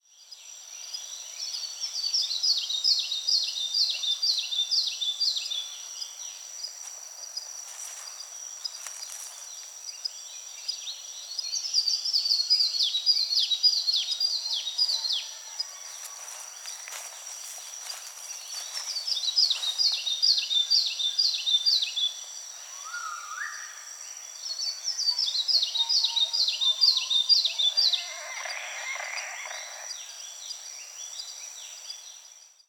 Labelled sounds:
Tropical Scrubwren (Sericornis beccarii)
- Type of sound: song
- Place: Iron Range NP, Queensland, Australia
- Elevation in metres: 40
- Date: 2013-07-22 05:40
- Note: A couple of birds singing at the campsite along the Claudie River. Recording modified slightly: high-pass filtering (< 600 Hz); amplifying. Background: Magnificent Riflebird at 0:22, Black Butcherbird at 0:25